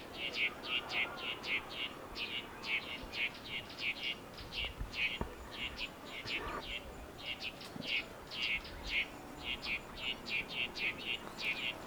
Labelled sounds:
Western Black-headed Batis (Batis erlangeri)